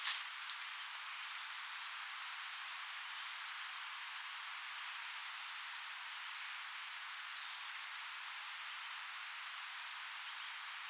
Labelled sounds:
Great Tit (Parus major)
- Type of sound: song
- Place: Kungsbergsmaden, Botkyrka Municipality, Stockholms län, Sweden
- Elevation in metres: 5
- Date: 2024-02-15 09:00